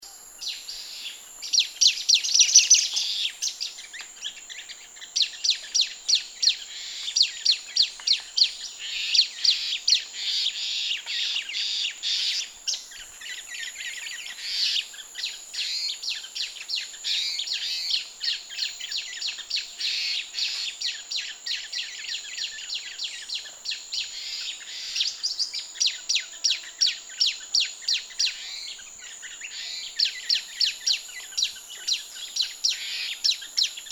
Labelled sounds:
Dot-winged Antwren (Microrhopias quixensis)
- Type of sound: call
- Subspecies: consobrina
- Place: Playa de Oro, Esmeraldas, Ecuador
- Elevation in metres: 300
- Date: 2012-02-24 10:30
- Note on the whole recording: natural vocalizations; calls from a small flock of 4-5 birds that were agitated for an unknown reason. At least two males in the group were moving around with their intra-scapular patch exposed and it appeared that they were giving most of these calls